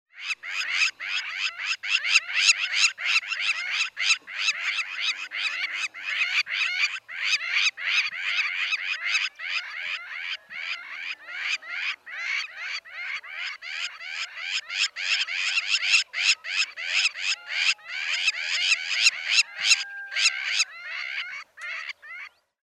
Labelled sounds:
Crowned Lapwing (Vanellus coronatus)
- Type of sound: call
- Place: Liben plain, Ethiopia
- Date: 2015-12-13 8:30